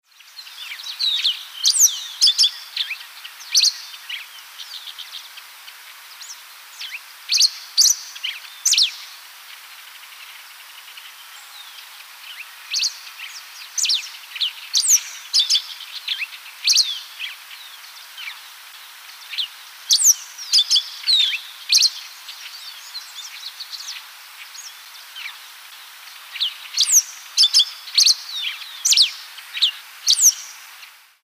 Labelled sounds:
Black-and-chestnut Warbling Finch (Poospiza whitii)
- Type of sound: song
- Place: Las Juntas, Catamarca, Argentina
- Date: 2003-02-26